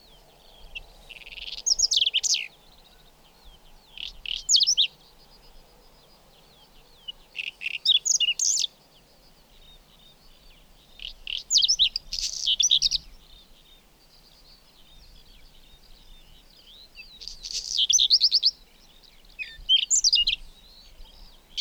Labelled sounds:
Whinchat (Saxicola rubetra)
- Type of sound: song